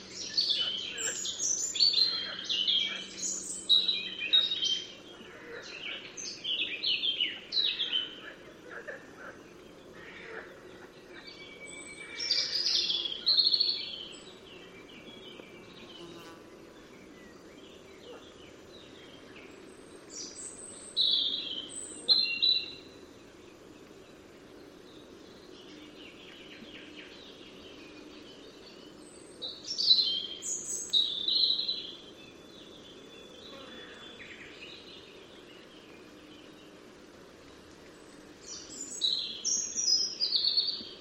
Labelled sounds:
European Robin (Erithacus rubecula)
- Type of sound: song